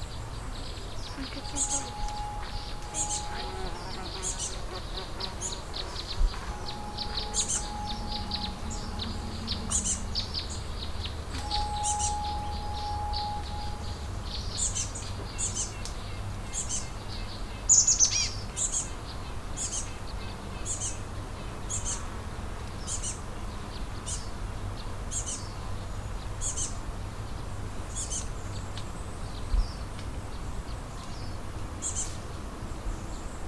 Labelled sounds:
Chestnut-backed Chickadee (Poecile rufescens)
- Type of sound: call